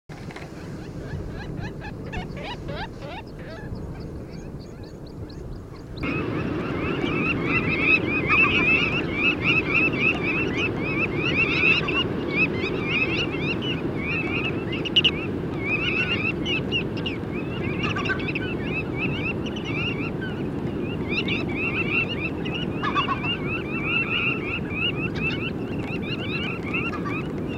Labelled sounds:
Red Knot (Calidris canutus)
- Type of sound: call
- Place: Eyrarbakki, Iceland
- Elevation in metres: 0
- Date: 2015-05-26 06:00
- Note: Large flock, 200+, in flight above intertidal mud and rock